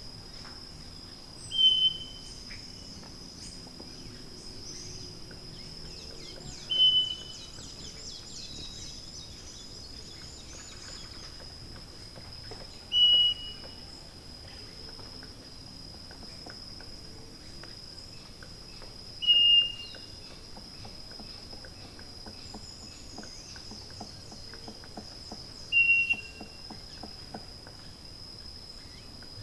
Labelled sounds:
Southern Nightingale-Wren (Microcerculus marginatus)
- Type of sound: song